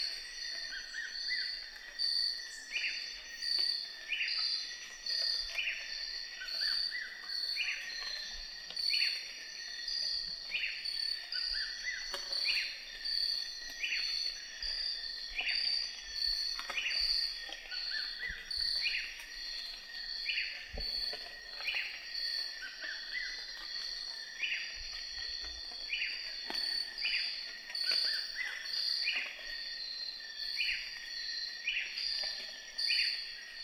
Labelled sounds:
Greyish Mourner (Rhytipterna simplex)
- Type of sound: song